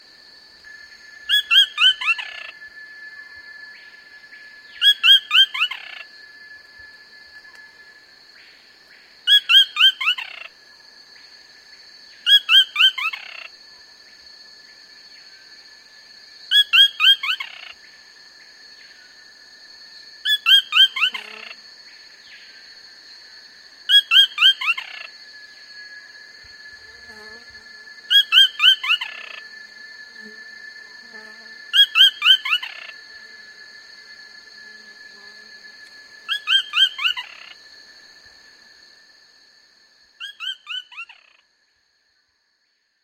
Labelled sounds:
Buff-throated Foliage-gleaner (Automolus ochrolaemus)
- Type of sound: song
- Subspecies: turdinus
- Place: Saül, French Guiana
- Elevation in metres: 220
- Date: 2017-08-25 07:00
- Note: Sentier Grand Boeuf Mort